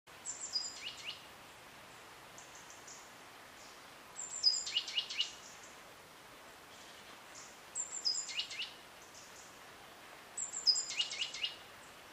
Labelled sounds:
Great Tit (Parus major)
- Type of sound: call
- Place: cerca de galaroza, huelva, andalucía, Spain
- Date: 2015-10-21